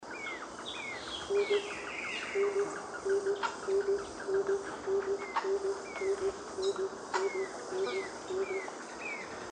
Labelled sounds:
Gilded Barbet (Capito auratus)
- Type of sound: song
- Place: Parque Estadual Chandless, Santa Rosa do Purus, Acre, Brazil
- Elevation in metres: 220
- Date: 2008-08-08 14:53